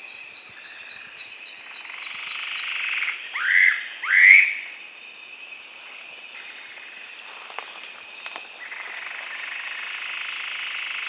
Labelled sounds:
Cryptic Treehunter (Cichlocolaptes mazarbarnetti)
- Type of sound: dawn song